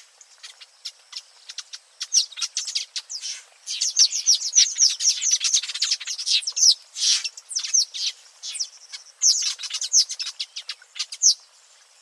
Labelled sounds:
Black-headed Weaver (Ploceus melanocephalus)